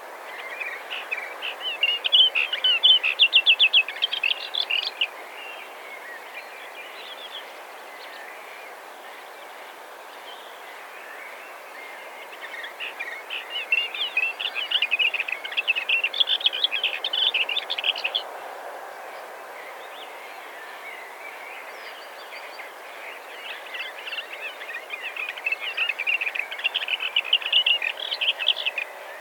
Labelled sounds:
Booted Warbler (Iduna caligata)
- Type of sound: song